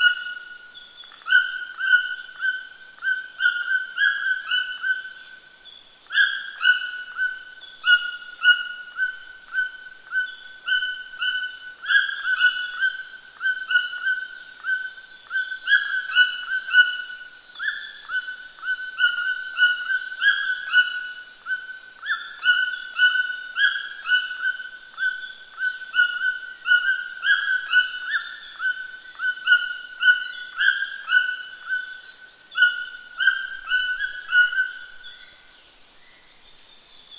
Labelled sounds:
White-throated Toucan (Ramphastos tucanus)
- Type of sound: song